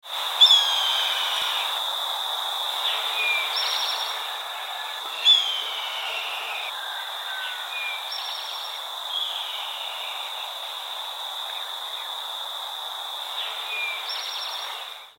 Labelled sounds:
Red-tailed Hawk (Buteo jamaicensis)
- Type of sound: call
- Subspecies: borealis
- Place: Twin Lakes Creek, Cumming, Georgia, United States
- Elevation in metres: 335
- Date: 2009-06-01 07:30